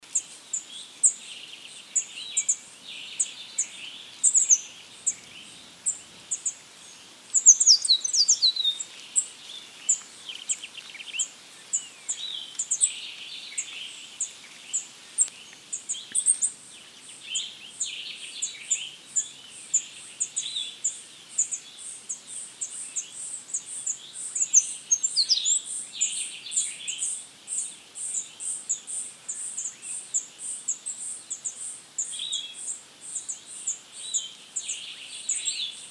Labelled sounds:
Forest Canary (Crithagra scotops)
- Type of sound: call, song
- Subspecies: umbrosa
- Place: Kirstenbosch Botanical Garden, Cape Town, Western Cape, South Africa
- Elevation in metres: 130
- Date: 2019-10-17 10:52